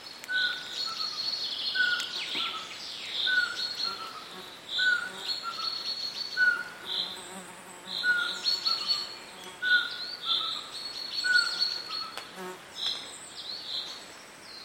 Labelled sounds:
Eurasian Pygmy Owl (Glaucidium passerinum)
- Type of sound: song
- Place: Gmina Niedźwiedź (near Poręba Wielka), limanowski, małopolskie, Poland
- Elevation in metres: 20
- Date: 2015-06-07 11:00